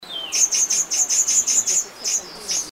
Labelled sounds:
Nelicourvi Weaver (Ploceus nelicourvi)
- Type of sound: call
- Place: Ranomafana National Park, Fianarantsoa, Madagascar
- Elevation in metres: 1100
- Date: 2013-11-07 10:30